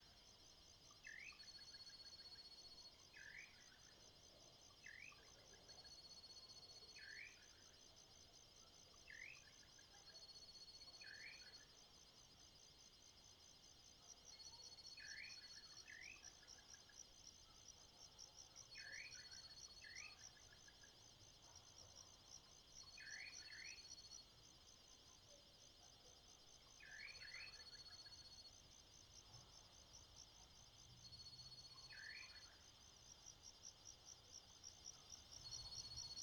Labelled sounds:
Little Nightjar (Setopagis parvula)
- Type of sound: song
- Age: adult
- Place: Colón, Departamento Colón, Entre Ríos, Argentina
- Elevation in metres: 10
- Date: 2020-12-21 21:00